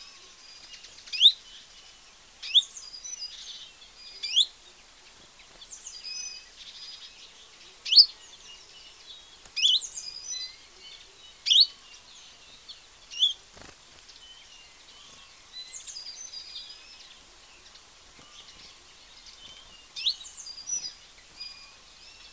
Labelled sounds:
Common Linnet (Linaria cannabina)